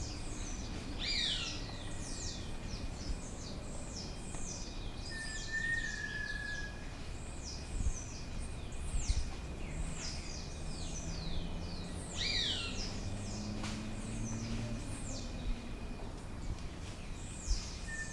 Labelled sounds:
Little Tinamou (Crypturellus soui)